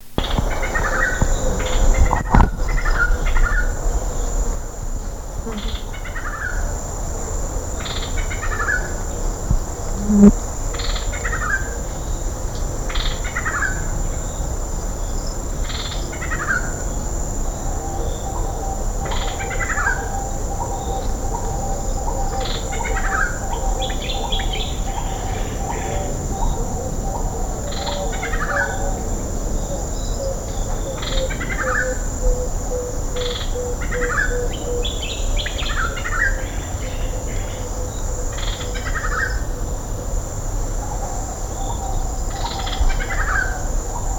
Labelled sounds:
Little Greenbul (Eurillas virens)
- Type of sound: song
- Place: Abuko Nature Reserve, Gambia
- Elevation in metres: 10
- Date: 1995-11-19